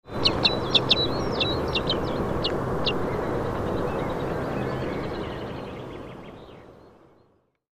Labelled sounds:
Tawny Pipit (Anthus campestris)
- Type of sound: flight call
- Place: Viernheimer Heide, Germany
- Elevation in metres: 97
- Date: 2011-04-21 14:30
- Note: male flying over potential breeding habitat